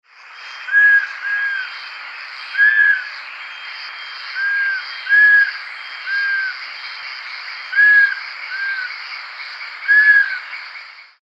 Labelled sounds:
Swainson's Flycatcher (Myiarchus swainsoni)
- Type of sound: song
- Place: Estancia Golondrina, Canindeyu, Paraguay
- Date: 2000-10-24